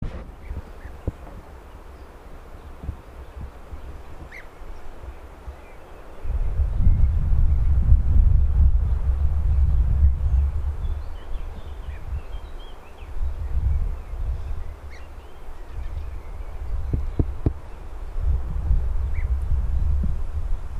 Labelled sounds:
European Bee-eater (Merops apiaster)
- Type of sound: call
- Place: lora del río, sevilla, andalucía, Spain
- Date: 2014-05-20